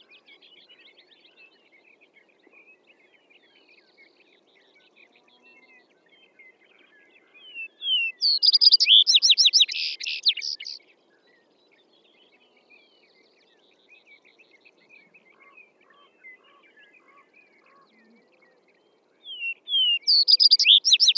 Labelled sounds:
Vesper Sparrow (Pooecetes gramineus)
- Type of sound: song